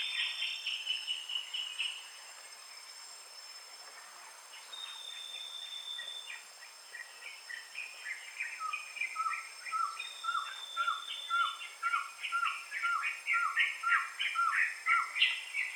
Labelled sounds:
Bar-tailed Trogon (Apaloderma vittatum)
- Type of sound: song